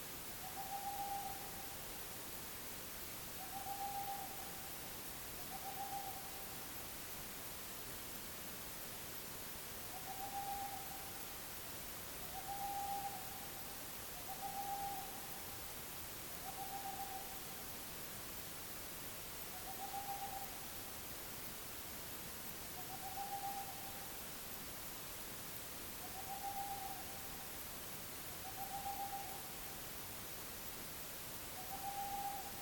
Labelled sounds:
Boreal Owl (Aegolius funereus)